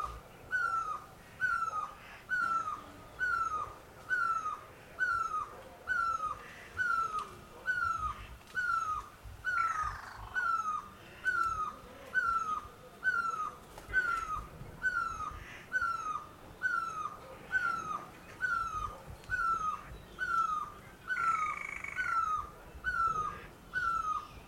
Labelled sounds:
Great Barbet (Psilopogon virens)
- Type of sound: call